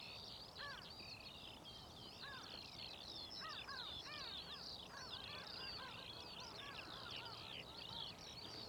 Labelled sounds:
Pin-tailed Sandgrouse (Pterocles alchata)
- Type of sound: flight call
- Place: Réserve Naturelle des Coussouls de Crau, Saint Martin de Crau, Provence, France
- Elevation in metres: 20
- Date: 2023-04-29 09:00